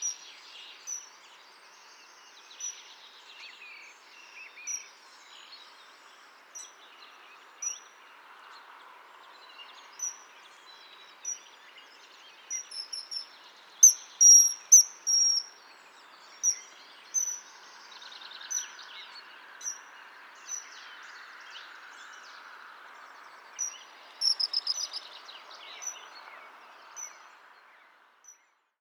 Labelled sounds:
Common Kingfisher (Alcedo atthis)